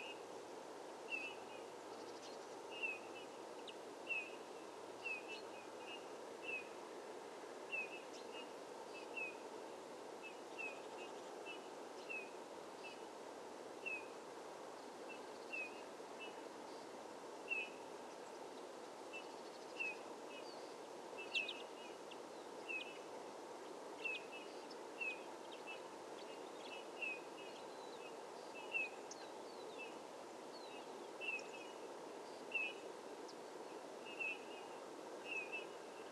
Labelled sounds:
Eurasian Bullfinch (Pyrrhula pyrrhula)